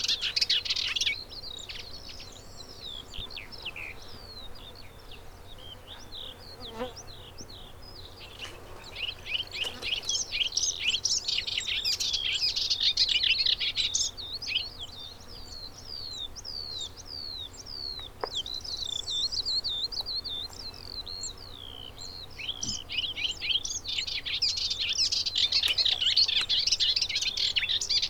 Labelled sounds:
Melodious Warbler (Hippolais polyglotta)
- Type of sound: song